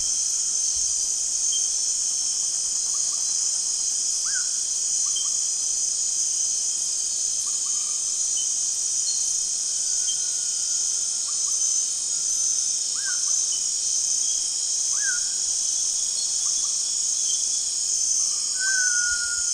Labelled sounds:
White-winged Potoo (Nyctibius leucopterus)